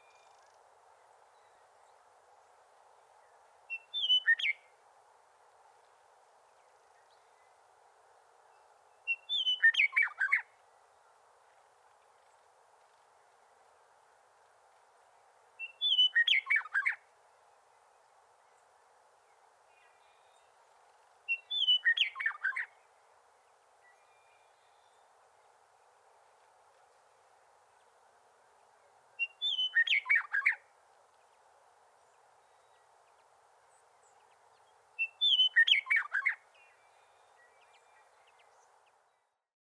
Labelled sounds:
Western Meadowlark (Sturnella neglecta)